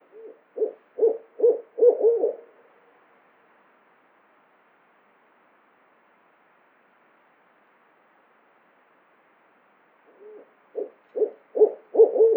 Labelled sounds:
Barred Owl (Strix varia)
- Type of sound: song
- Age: adult
- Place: Lost Prairie Campground, Linn County, Oregon, United States
- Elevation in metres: 1000
- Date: 2019-06-12 09:00